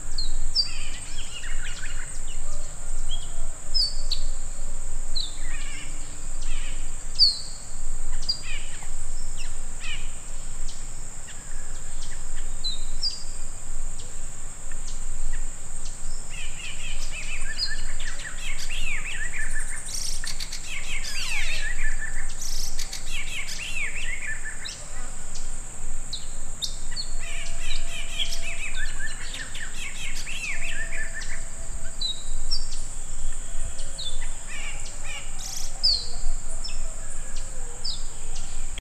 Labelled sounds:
Sulawesi Myna (Basilornis celebensis)
- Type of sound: call